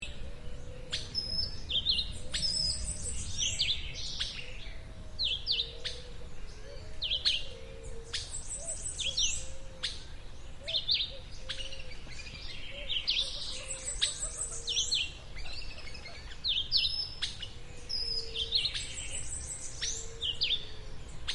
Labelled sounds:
Chivi Vireo (Vireo chivi)
- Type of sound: song
- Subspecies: chivi
- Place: Reserva Ecológica de Guapi Açu (REGUA), RJ, Brazil
- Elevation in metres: 30
- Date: 2011-11-19 06:12
- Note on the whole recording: Sometimes hard to pick out later in the cut from the other dawn chorus birds. Recorded from the footpaths around the large wetlands near the lodge